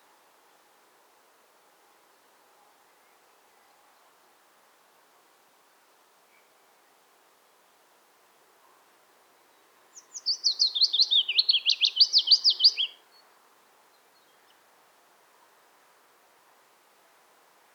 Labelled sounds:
Willow Warbler (Phylloscopus trochilus)
- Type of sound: song